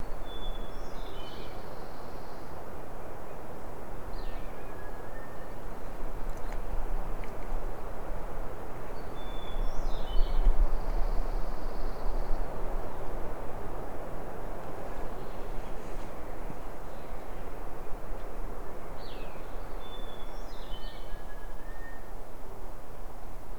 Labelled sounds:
Eastern Meadowlark (Sturnella magna)
- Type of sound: song
- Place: Vereda Alfaro, San Mateo, Boyacá, Colombia
- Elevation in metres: 2900
- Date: 2019-07-06 8:00